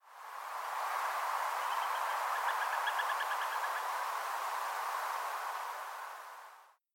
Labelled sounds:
Eurasian Whimbrel (Numenius phaeopus)
- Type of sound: nocturnal flight call
- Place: Stockholm, Stockholm Municipality, Stockholms län, Sweden
- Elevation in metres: 40
- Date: 2020-08-04 01:00